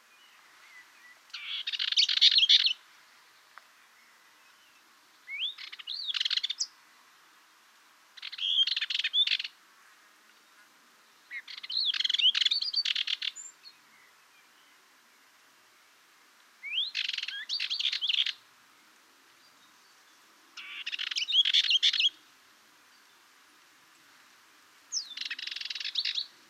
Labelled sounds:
Dartford Warbler (Curruca undata)
- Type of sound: song